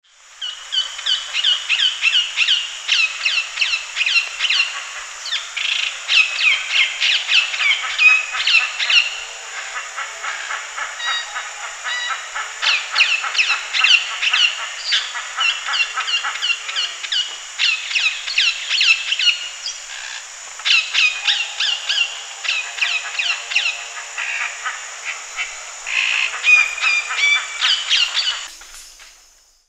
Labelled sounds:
Red-cheeked Parrot (Geoffroyus geoffroyi)
- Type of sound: song
- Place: Foli, Halmahera, Indonesia
- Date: 2006-10-06